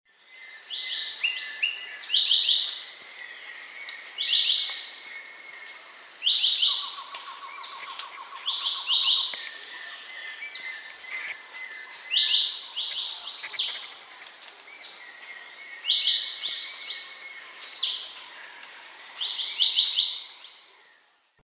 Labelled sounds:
Orange-bellied Euphonia (Euphonia xanthogaster)
- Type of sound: song
- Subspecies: brevirostris
- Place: Sucumbíos: 'La Selva Jungle Lodge', n bank Río Napo, Ecuador
- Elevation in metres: 220